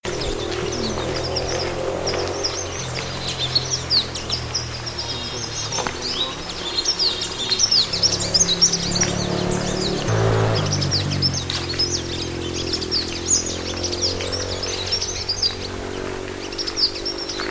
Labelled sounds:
Flame-breasted Sunbird (Cinnyris solaris)
- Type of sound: call, song
- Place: Pantar Island, near Bagang, Indonesia
- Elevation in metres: 80
- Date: 2014-10-09 10:00
- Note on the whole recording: Several birds in a flowering bush/tree